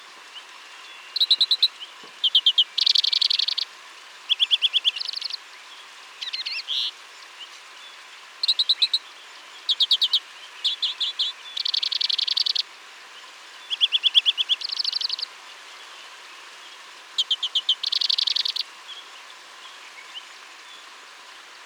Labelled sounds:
Grey-capped Greenfinch (Chloris sinica)
- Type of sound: song
- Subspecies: sinica
- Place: Ruyuan, Ruyang County, Guangdong, China
- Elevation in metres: 550
- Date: 2009-04-26 11:00
- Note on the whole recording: Normalised, 12dB HP filter at 1.5kHz. Edge of town agricultural area